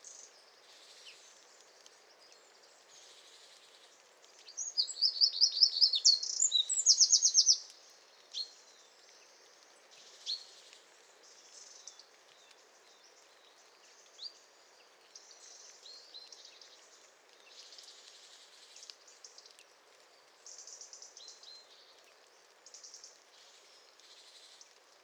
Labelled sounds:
Eurasian Wren (Troglodytes troglodytes)